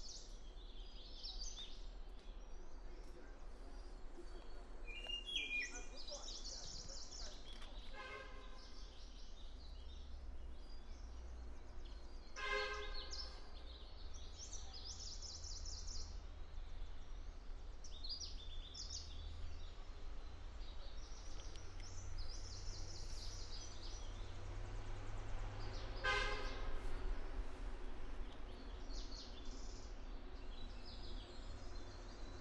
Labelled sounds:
Blue-fronted Robin (Cinclidium frontale)
- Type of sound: song
- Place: Hailuogou, Gongga Shan, Sichuan Sheng, China
- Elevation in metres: 2500
- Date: 2016-06-06 08:30
- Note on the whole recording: Same male as in XC324174 and XC324175, moving around a large area of bamboo